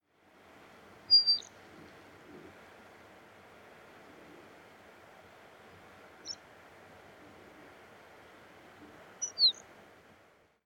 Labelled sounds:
Horned Lark (Eremophila alpestris)
- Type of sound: call
- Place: Björkfjället, Ammarnäs, Västerbottens län, Sweden
- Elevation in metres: 850
- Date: 2020-06-23 05:00